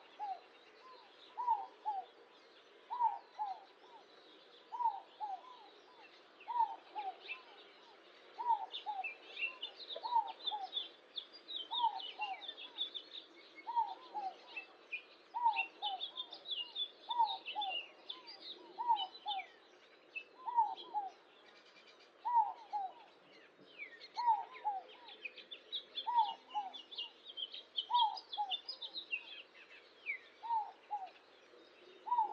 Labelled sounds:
Inca Dove (Columbina inca)
- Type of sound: song